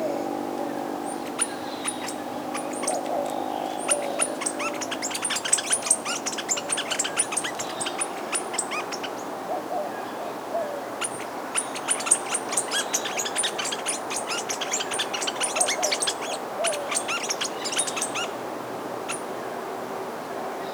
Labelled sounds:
Stripe-headed Sparrow (Peucaea ruficauda)
- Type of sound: song
- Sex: female, male
- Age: adult
- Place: Lagunillas, Garabito, Provincia de Puntarenas, Costa Rica
- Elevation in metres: 60
- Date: 2024-02-11 06:00